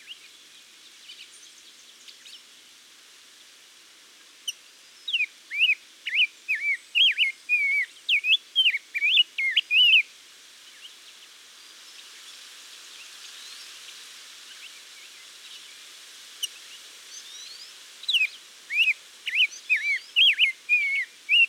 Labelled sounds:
Rose-breasted Grosbeak (Pheucticus ludovicianus)
- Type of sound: song